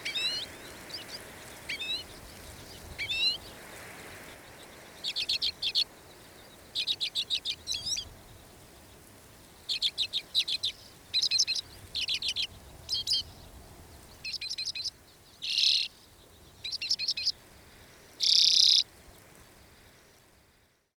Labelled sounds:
Arctic Redpoll (Acanthis hornemanni)